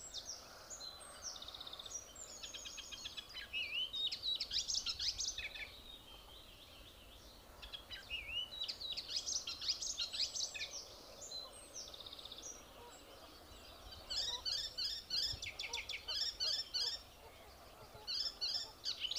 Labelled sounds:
Icterine Warbler (Hippolais icterina)
- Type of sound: song